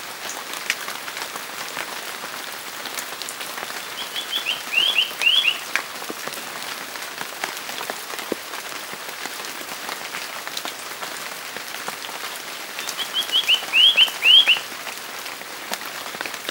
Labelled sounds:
Reunion Cuckooshrike (Lalage newtoni)
- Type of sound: song